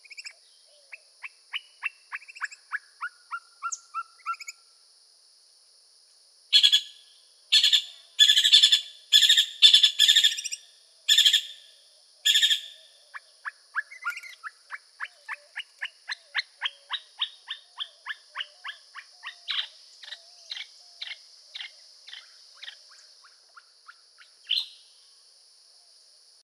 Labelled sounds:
Ferruginous Pygmy Owl (Glaucidium brasilianum)